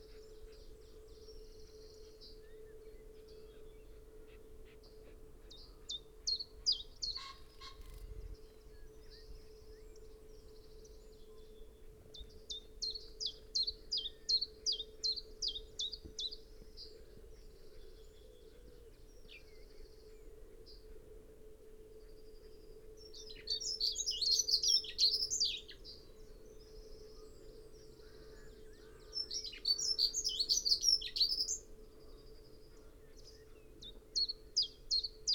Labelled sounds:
Common Chiffchaff (Phylloscopus collybita)
- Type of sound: song